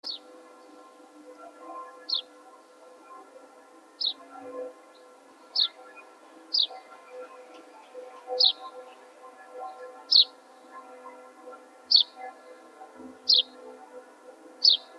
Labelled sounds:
House Sparrow (Passer domesticus)
- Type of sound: call, song
- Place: Augsburg, Vogelmauer 13, Germany
- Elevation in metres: 480
- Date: 2018-01-01 10:00
- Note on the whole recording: at my balcony -....birds in gardens of neighbors ... city habitat - sound was trapped for 2 1/2 hours -- [NO!! BIRD SEEN!] -{new years day!}